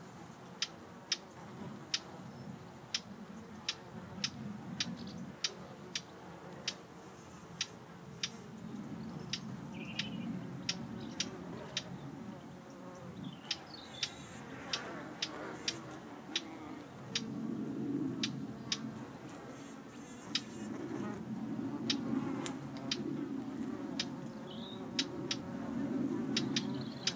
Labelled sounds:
Eurasian Blackcap (Sylvia atricapilla)
- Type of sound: call